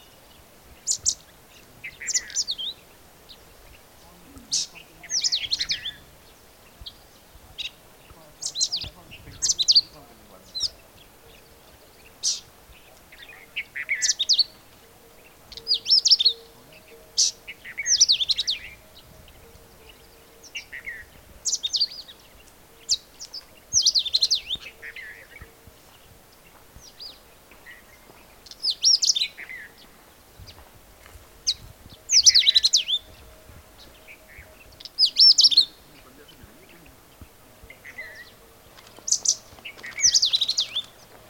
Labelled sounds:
Indian Robin (Copsychus fulicatus)
- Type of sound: song
- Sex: male
- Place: Balachod Nani, Kutch, Gujarat, India
- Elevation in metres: 130
- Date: 2012-02-17 18:00
- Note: A few males present